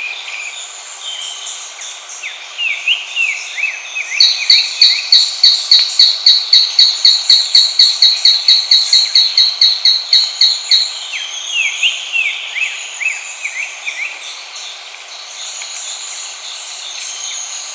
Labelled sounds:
Long-billed Bernieria (Bernieria madagascariensis)
- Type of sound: song